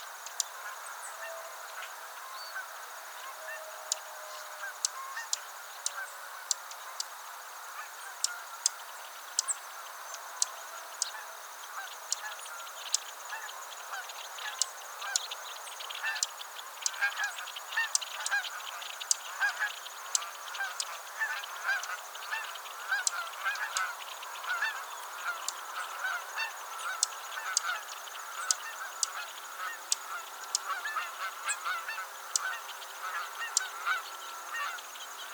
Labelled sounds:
LeConte's Sparrow (Ammospiza leconteii)
- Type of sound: call